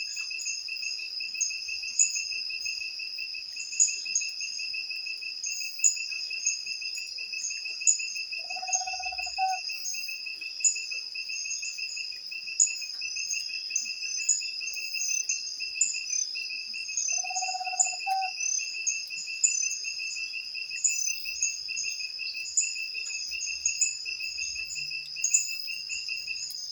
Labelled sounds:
Tropical Screech Owl (Megascops choliba)
- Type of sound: song